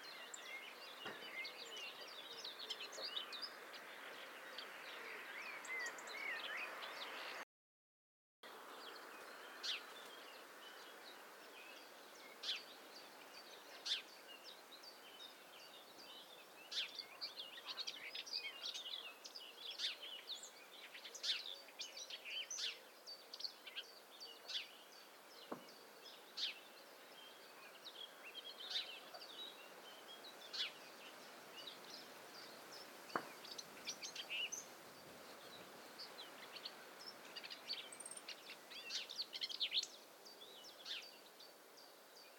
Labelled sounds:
Common Whitethroat (Curruca communis)
- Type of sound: song